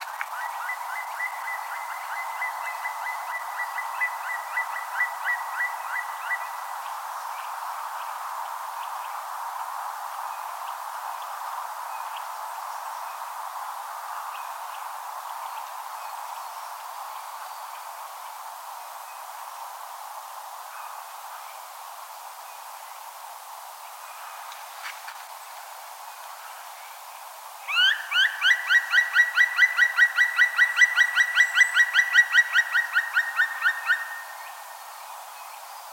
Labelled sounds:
Black Woodpecker (Dryocopus martius)
- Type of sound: song
- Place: Augsburg, Siebentischwald, (EHW), Germany
- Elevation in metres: 500
- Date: 2014-01-12